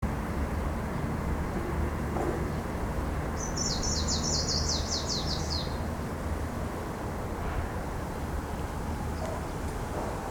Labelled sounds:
Greenish Warbler (Phylloscopus trochiloides)
- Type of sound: song
- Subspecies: viridanus
- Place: Cheboksary, gorod Cheboksary, Chuvashia, Russian Federation
- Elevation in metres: 150
- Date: 2016-06-06 14:00